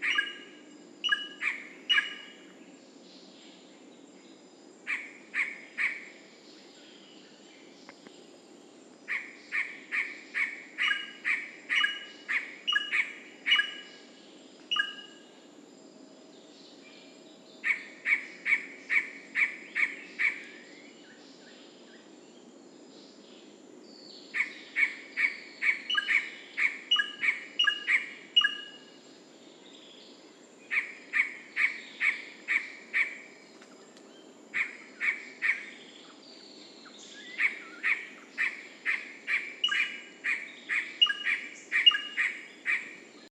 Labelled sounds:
Greater Racket-tailed Drongo (Dicrurus paradiseus)